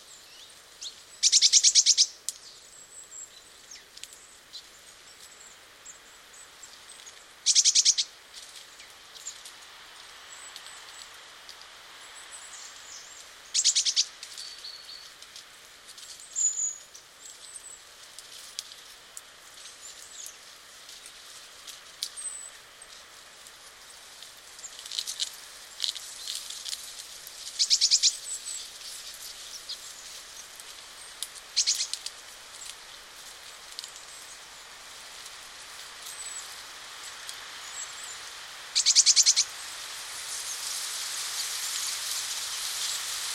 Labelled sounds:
Goldcrest (Regulus regulus)
- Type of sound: subsong